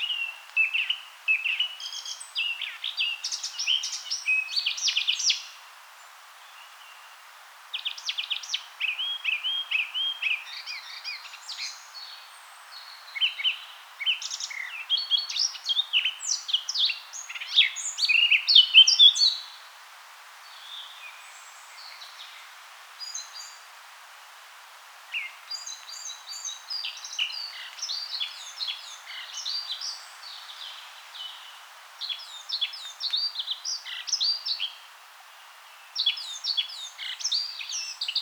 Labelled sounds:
Eurasian Blackcap (Sylvia atricapilla)
- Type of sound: song